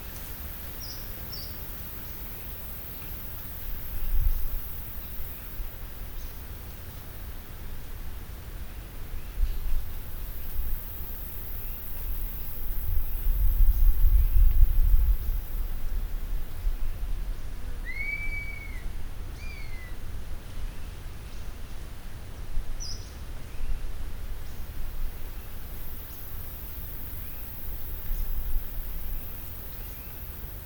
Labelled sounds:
Rufous Mourner (Rhytipterna holerythra)
- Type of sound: song